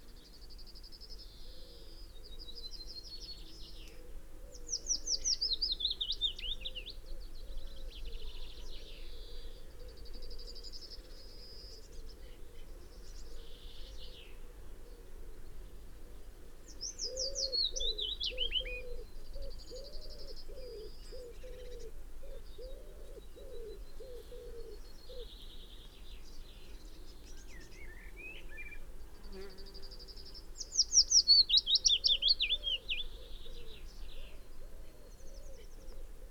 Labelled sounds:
Willow Warbler (Phylloscopus trochilus)
- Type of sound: song